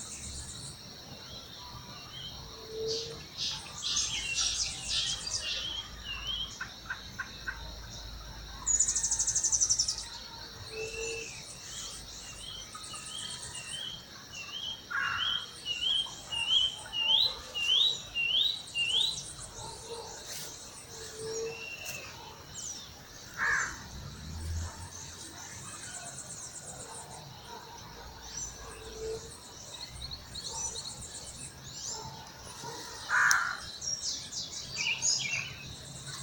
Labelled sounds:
Scrub Greenlet (Hylophilus flavipes)
- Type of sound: song